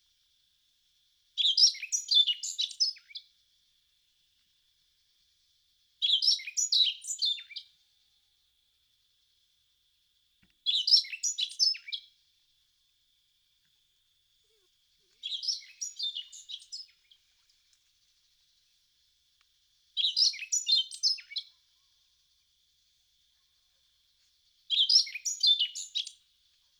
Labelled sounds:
Orange-billed Nightingale-Thrush (Catharus aurantiirostris)
- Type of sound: song